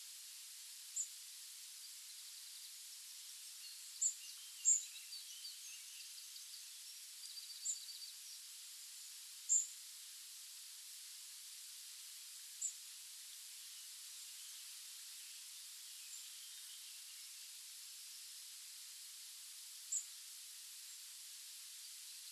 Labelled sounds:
Eurasian Wren (Troglodytes troglodytes)
- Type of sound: begging call